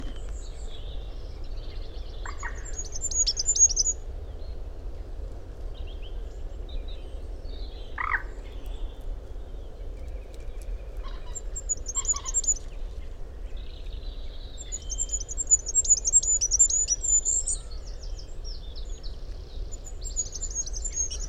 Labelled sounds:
Goldcrest (Regulus regulus)
- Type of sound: song
- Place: Ireland, Cork, County Cork
- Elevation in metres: 70
- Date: 2021-03-02 09:00